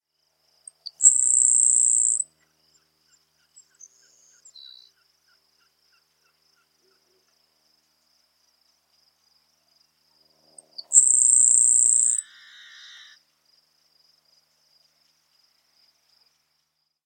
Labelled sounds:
Grasshopper Sparrow (Ammodramus savannarum)
- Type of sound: song
- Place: Amalga, Cache County, Utah, United States
- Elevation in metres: 1400
- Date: 2014-06-19 19:38